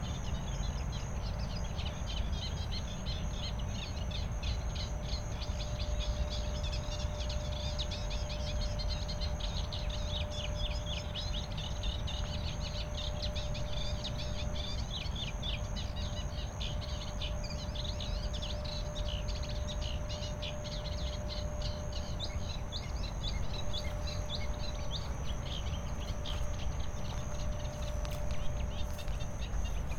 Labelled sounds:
Eurasian Reed Warbler (Acrocephalus scirpaceus)
- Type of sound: call, song
- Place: Tarragonès (near Vilaseca), Tarragona, Cataluña, Spain
- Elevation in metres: 20
- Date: 2020-06-29 09:30